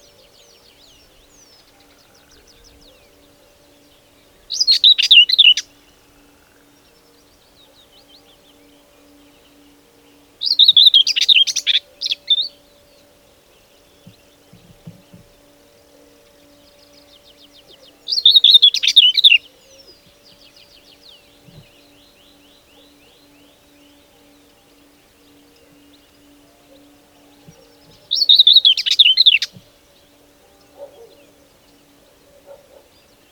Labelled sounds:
Common Whitethroat (Curruca communis)
- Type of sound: song